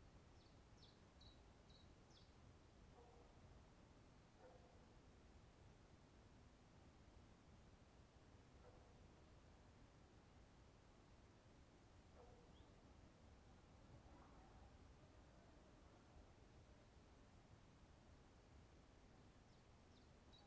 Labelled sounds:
Common Chiffchaff (Phylloscopus collybita)